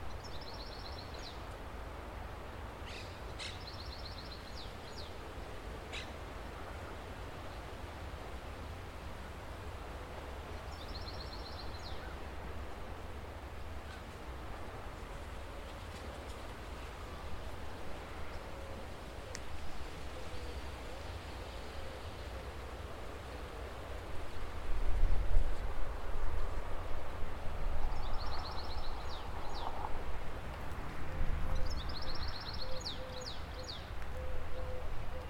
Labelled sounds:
European Goldfinch (Carduelis carduelis)
- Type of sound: call, subsong
- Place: Baix Camp (near Cambrils), Tarragona, Catalunya, Spain
- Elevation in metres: 0
- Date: 2020-06-11 11:30